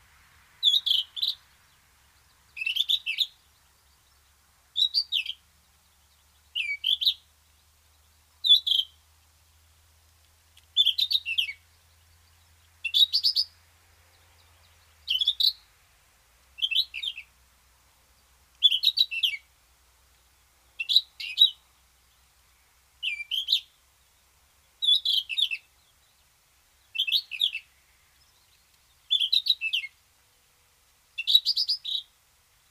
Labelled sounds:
Rufous-tailed Scrub Robin (Cercotrichas galactotes)
- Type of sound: song